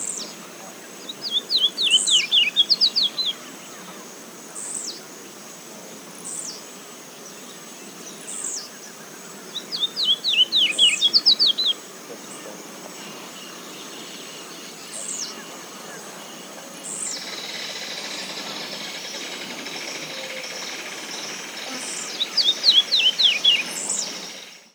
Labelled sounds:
Masked Yellowthroat (Geothlypis aequinoctialis)
- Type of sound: song